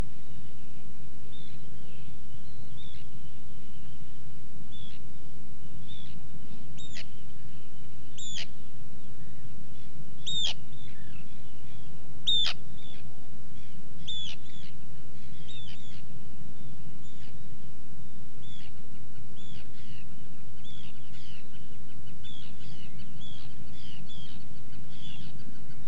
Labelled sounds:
Arctic Tern (Sterna paradisaea)
- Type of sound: flight call
- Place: Carne, Wexford, County Wexford, Ireland
- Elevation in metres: 0
- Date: 2022-07-16 07:30